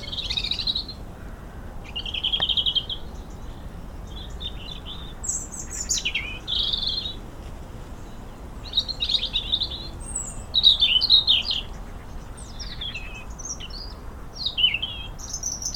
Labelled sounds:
European Robin (Erithacus rubecula)